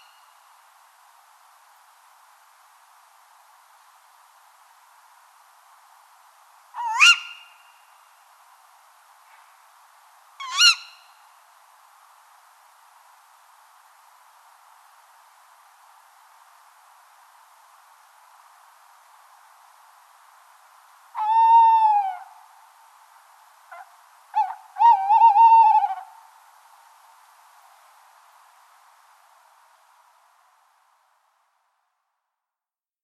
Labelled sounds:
Tawny Owl (Strix aluco)
- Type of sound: call